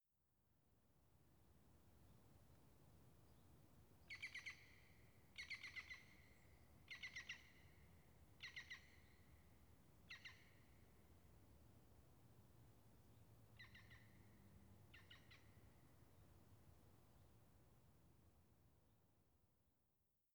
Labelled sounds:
European Green Woodpecker (Picus viridis)
- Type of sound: flight call
- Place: Naturpark Stromberg-Heuchelberg, Baden-Württemberg, Germany
- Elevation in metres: 280
- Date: 2016-10-01 14:20